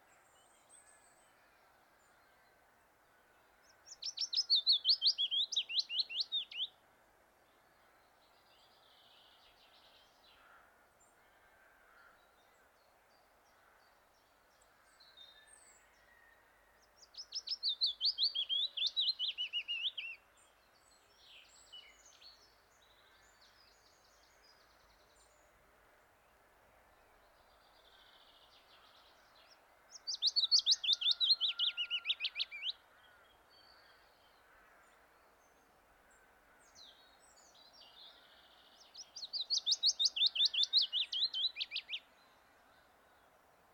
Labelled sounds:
Willow Warbler (Phylloscopus trochilus)
- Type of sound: song